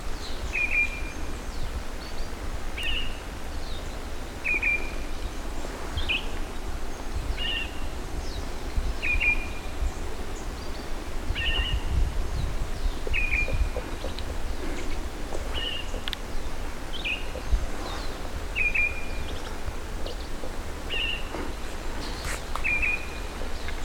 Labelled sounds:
Black-hooded Thrush (Turdus olivater)
- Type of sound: song
- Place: La Escalera - Canaima National Park - Venezuela, Venezuela
- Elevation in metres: 1400
- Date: 2017-01-29 07:00